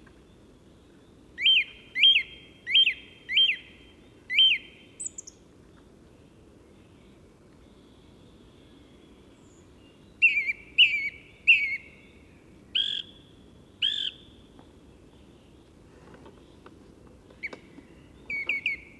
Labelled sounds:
Song Thrush (Turdus philomelos)
- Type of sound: song